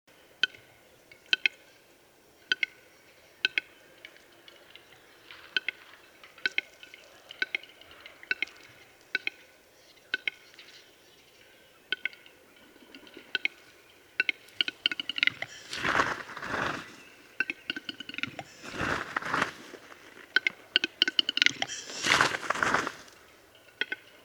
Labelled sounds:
Western Capercaillie (Tetrao urogallus)
- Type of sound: song
- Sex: male
- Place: Yremossen, Hjo, Västergötland, Sweden
- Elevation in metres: 220
- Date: 2014-04-16 00:00
- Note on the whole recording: Displaying